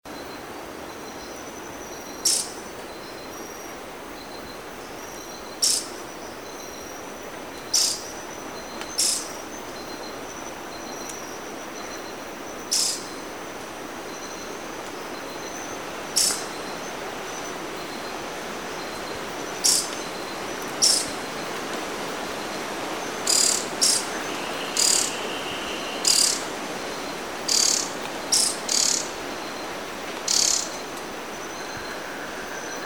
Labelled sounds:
Spotted Antbird (Hylophylax naevioides)
- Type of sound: alarm call
- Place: Esmeraldas: Tesoro Escondido, Ecuador
- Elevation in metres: 240
- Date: 2021-02-17 08:18
- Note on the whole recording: 7cuts